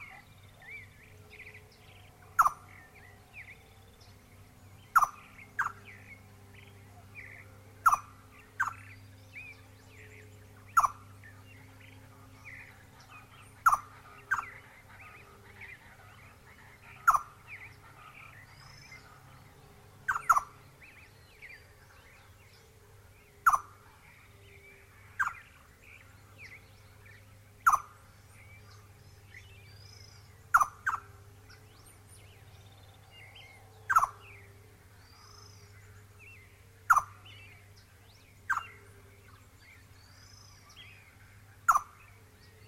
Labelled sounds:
Crested Gallito (Rhinocrypta lanceolata)
- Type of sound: song